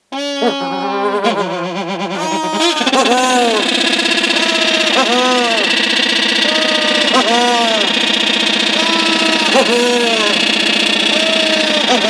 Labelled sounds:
Grey Petrel (Procellaria cinerea)
- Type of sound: call